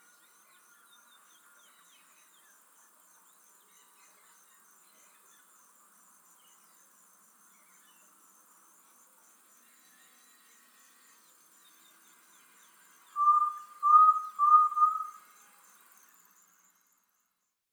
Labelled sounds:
Undulated Tinamou (Crypturellus undulatus)
- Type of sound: song